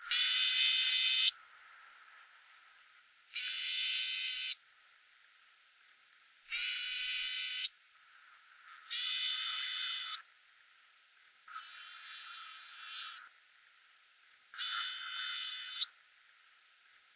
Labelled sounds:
Trumpeter Finch (Bucanetes githagineus)
- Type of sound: song
- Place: Boumalne Dades, Ouarzazate Province, Souss-Massa-Draa, Morocco
- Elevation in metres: 1600
- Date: 2012-04-30 06:00